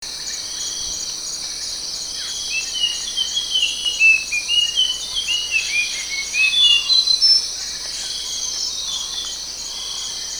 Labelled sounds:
Puff-throated Babbler (Pellorneum ruficeps)
- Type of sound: song
- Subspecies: acrum
- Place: Banding Dam area, logging road, Perak, Malaysia
- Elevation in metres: 322
- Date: 2010-09-04 08:00